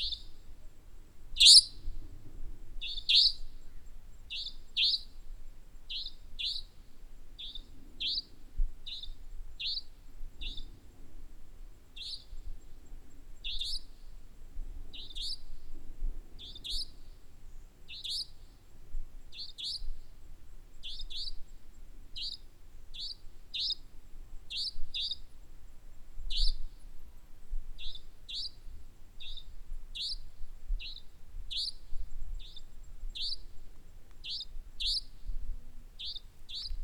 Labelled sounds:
Savanna Nightjar (Caprimulgus affinis)